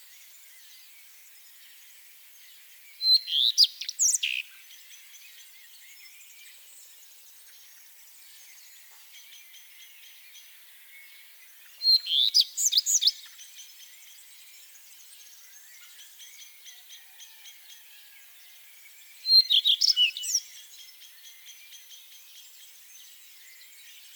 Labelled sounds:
Common Redstart (Phoenicurus phoenicurus)
- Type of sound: song